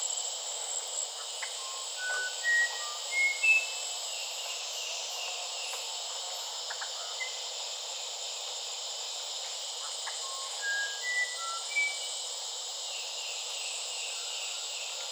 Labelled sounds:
Musician Wren (Cyphorhinus arada)
- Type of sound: song
- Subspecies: arada
- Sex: male
- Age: adult
- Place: Camp Bonaventure, French Guiana
- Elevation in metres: 60
- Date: 2023-05-20 07:00